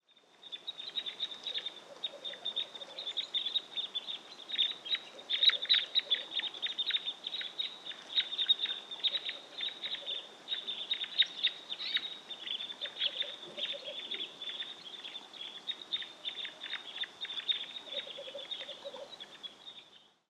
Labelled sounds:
Parrot Crossbill (Loxia pytyopsittacus)
- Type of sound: flight call
- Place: Stor-Bränntjärnmyran, Vindeln Municipality, Västerbottens län, Sweden
- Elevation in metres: 220
- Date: 2023-09-26 08:00
- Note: SNR 40dB (ISO/ITU). Call type N21